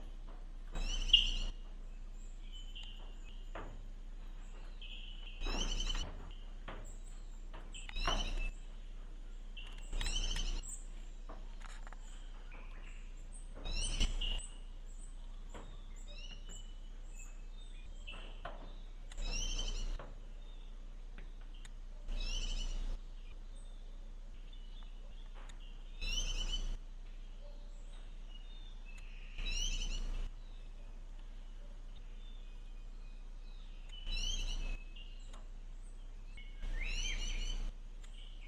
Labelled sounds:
Silvereye (Zosterops lateralis)
- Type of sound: call
- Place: Little Mulgrave, Cairns Regional, Queensland, Australia
- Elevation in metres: 100
- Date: 2017-10-09 10:30
- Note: Not modified significantly Rainforest edge